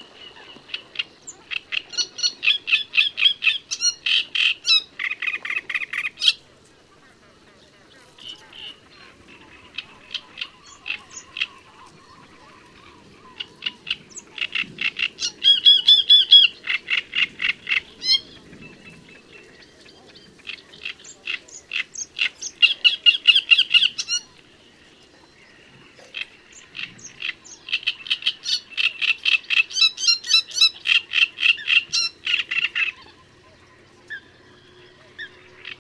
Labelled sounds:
Great Reed Warbler (Acrocephalus arundinaceus)
- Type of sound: song